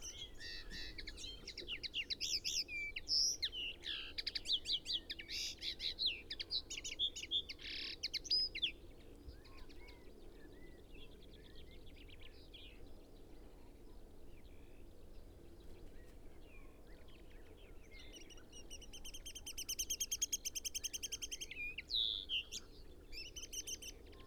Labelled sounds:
Common Linnet (Linaria cannabina)
- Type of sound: song
- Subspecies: cannabina
- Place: Ryedale District, (near Helperthorpe), North Yorkshire, England, United Kingdom
- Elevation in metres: 80
- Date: 2021-04-12 05:49